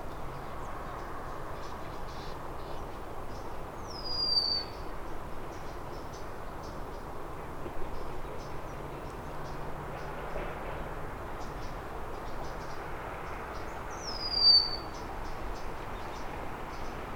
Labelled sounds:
Golden-crowned Sparrow (Zonotrichia atricapilla)
- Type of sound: song